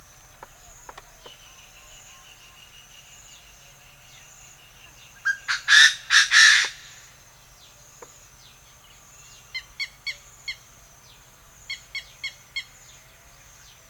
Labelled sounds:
Chinese Francolin (Francolinus pintadeanus)
- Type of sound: song
- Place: Next to hillside, Amphoe Si Racha, Thailand
- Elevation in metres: 60
- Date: 2020-05-15 09:00